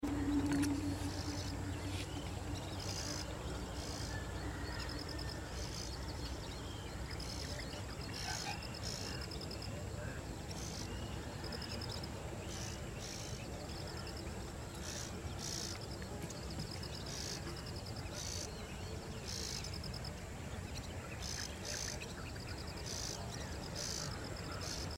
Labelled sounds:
Paddyfield Warbler (Acrocephalus agricola)
- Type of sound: call, song
- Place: Kovalam, Kanchipuram, Tamil Nadu, India
- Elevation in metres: 0
- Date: 2016-02-15 07:30